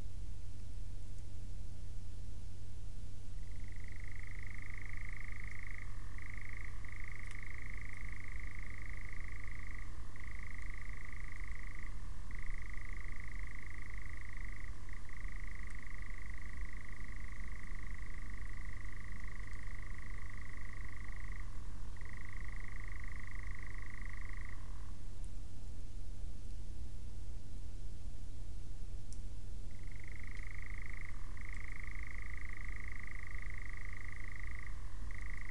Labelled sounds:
European Nightjar (Caprimulgus europaeus)
- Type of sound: song